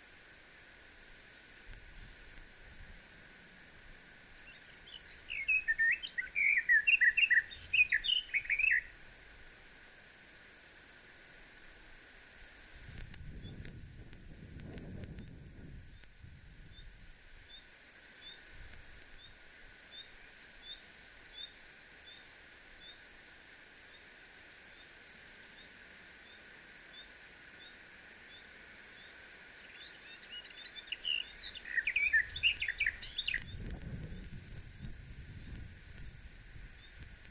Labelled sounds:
Garden Warbler (Sylvia borin)
- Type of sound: song